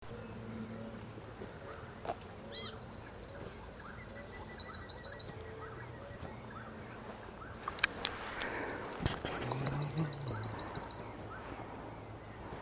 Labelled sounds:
Tropical Gnatcatcher (Polioptila plumbea)
- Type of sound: song
- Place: Ebéjico, Antioquia, Colombia
- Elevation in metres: 600
- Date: 2023-06-18 07:17